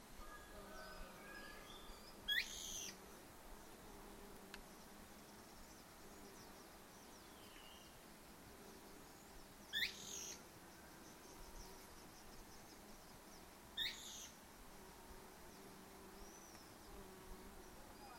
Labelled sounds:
Magdalena Tapaculo (Scytalopus rodriguezi)
- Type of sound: call, song
- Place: Finca Meremburg, Belen, dpto. Huila, Colombia
- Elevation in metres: 2320
- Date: 2011-02-23 7:32
- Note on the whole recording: After playback. Distance to mic. 6m. Call then song by a second bird